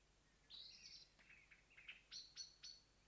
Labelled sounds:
Common Blackbird (Turdus merula)
- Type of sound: call
- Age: adult
- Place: Kinloch, Isle of Rum, Scotland, United Kingdom
- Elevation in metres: 10
- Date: 2021-03-21 05:33